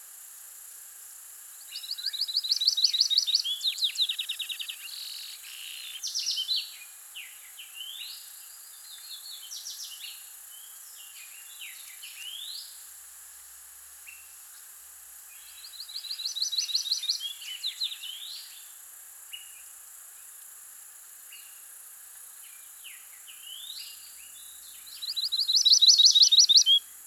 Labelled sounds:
Morelet's Seedeater (Sporophila morelleti)
- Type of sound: song